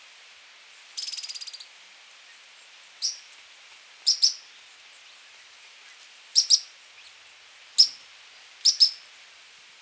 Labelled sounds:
Scaled Antbird (Drymophila squamata)
- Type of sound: alarm call, call
- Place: Rio São Gonçalo, Parati, Rio de Janeiro, Brazil
- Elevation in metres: 15
- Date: 2022-07-24 14:31
- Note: DCB 851-10b